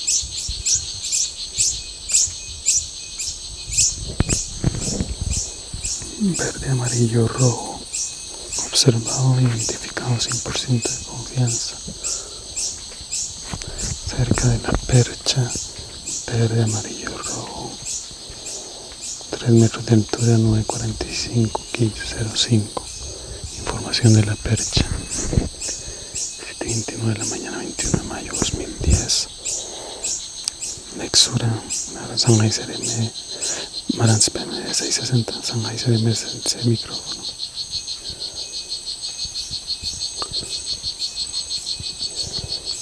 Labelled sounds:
Long-billed Hermit (Phaethornis longirostris)
- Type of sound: song